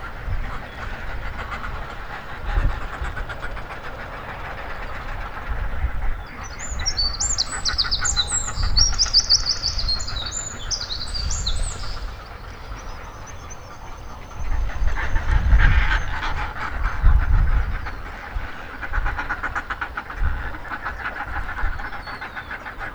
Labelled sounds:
Eurasian Wren (Troglodytes troglodytes)
- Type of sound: song